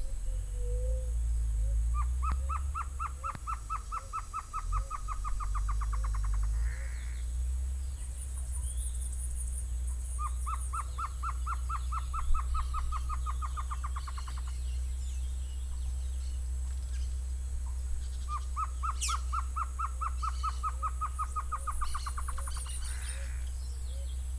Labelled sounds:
Great Antshrike (Taraba major)
- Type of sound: song